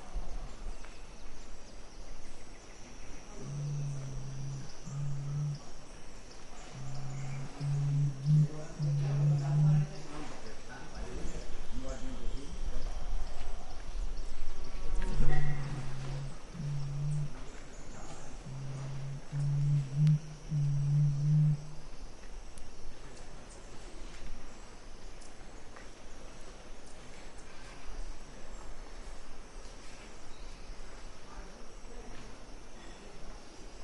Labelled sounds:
Bare-faced Curassow (Crax fasciolata)
- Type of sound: song